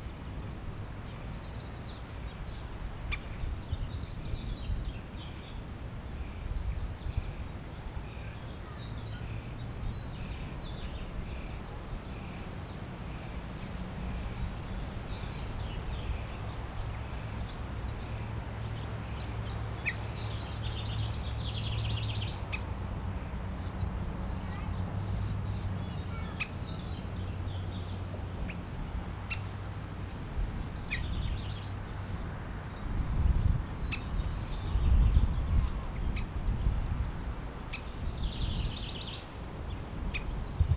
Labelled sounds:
Bullock's Oriole (Icterus bullockii)
- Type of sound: call
- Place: Great Falls, Cascade County, Montana, United States
- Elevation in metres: 1000
- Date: 2016-06-03 14:02